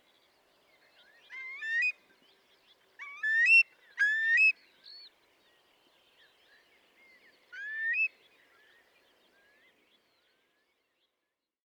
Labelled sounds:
Eurasian Curlew (Numenius arquata)
- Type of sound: call